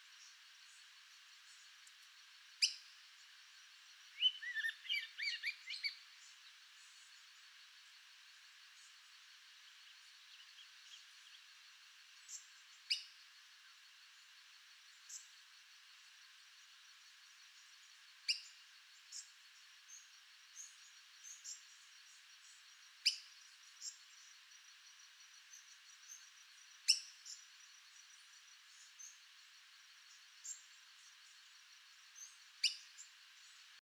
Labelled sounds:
Black-headed Grosbeak (Pheucticus melanocephalus)